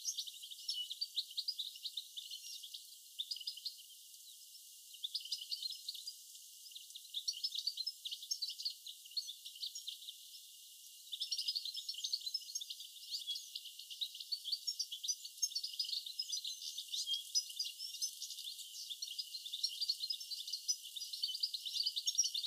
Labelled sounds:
European Goldfinch (Carduelis carduelis)